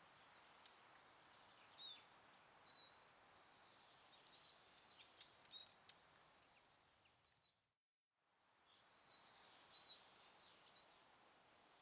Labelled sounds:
Eurasian Siskin (Spinus spinus)